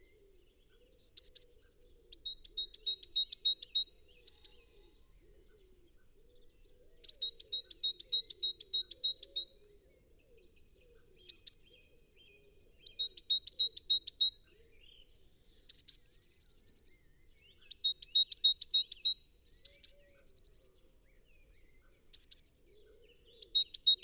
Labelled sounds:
Eurasian Blue Tit (Cyanistes caeruleus)
- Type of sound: song